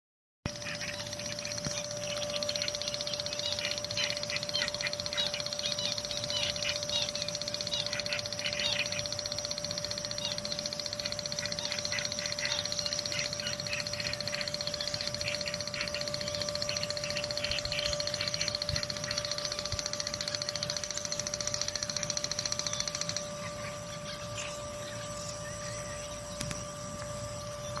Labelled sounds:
Striped Crake (Aenigmatolimnas marginalis)
- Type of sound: song
- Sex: female
- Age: adult
- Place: Livingstone, Livingstone, Southern Province, Zambia
- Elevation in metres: 900
- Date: 2021-01-08 06:30
- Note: I was listening to a nearby River Warbler, when I suddenly heard this Striped Crake calling close to me. The bird was calling from the edge of a large sewage ponds with water around 2.5 meters deep. Along the edges of this pond, the water is shallower, and there is a narrow strip of beautiful flooded grass and this is where the bird was calling from. This particular pond had been dry for a few years, and only started filling up starting from around October. After it called, the bird went quiet and after 15-20 minutes of trying, I managed to flush the bird. It was a beautiful female in breeding colors with a rich blue-grey neck. After I flushed, it remained hidden in thick grass cover